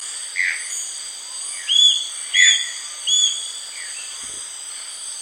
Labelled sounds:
White Hawk (Pseudastur albicollis)
- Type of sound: alarm call, call
- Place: Roura, Beauséjour, French Guiana
- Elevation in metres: 110
- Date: 2019-05-03 10:30
- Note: A one year old mystery finally solved ! Alarm calls from an adult with a juvenile at proximity